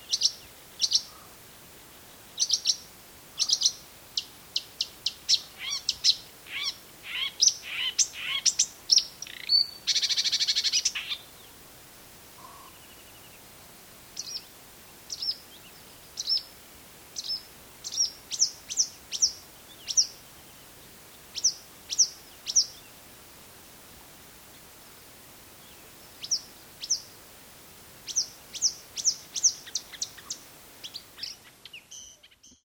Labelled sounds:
Marsh Warbler (Acrocephalus palustris)
- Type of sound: song